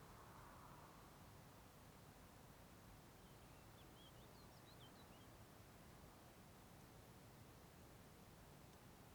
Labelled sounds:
Eurasian Blackcap (Sylvia atricapilla)
- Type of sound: nocturnal flight call, subsong
- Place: Castelnau-le-Lez, Hérault, Occitanie, France
- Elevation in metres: 40
- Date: 2020-04-06 02:30
- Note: I think it is the right specie. I'm quite sure it was a migrating bird